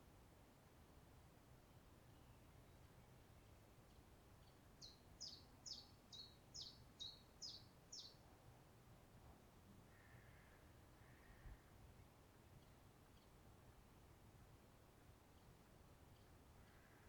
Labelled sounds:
Common Chiffchaff (Phylloscopus collybita)